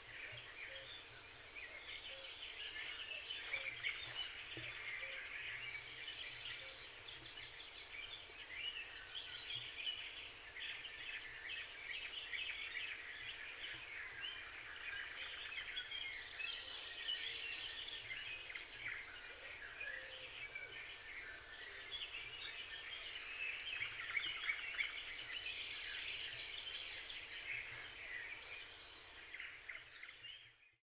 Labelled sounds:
Eurasian Treecreeper (Certhia familiaris)